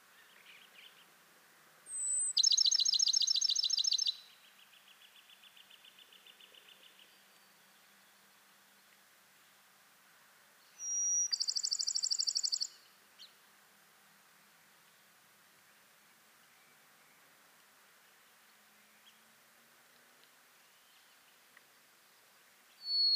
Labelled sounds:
Bachman's Sparrow (Peucaea aestivalis)
- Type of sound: song